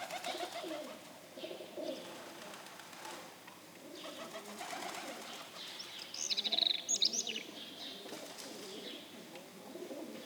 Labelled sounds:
Common Redstart (Phoenicurus phoenicurus)